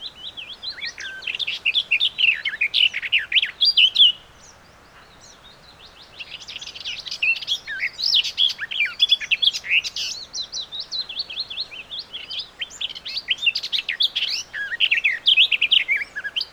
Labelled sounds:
Garden Warbler (Sylvia borin)